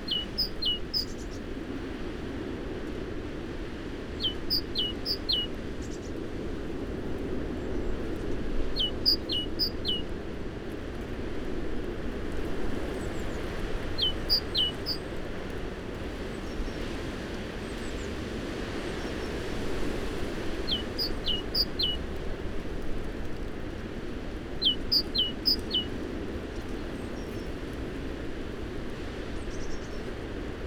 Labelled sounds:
Great Tit (Parus major)
- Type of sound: call